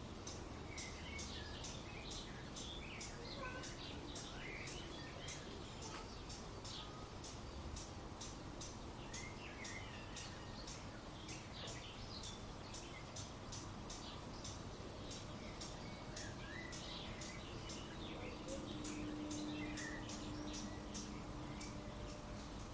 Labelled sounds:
Lesser Whitethroat (Curruca curruca)
- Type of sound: alarm call